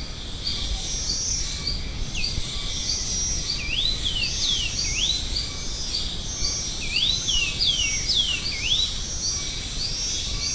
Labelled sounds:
White-winged Shrike-Tanager (Lanio versicolor)
- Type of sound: song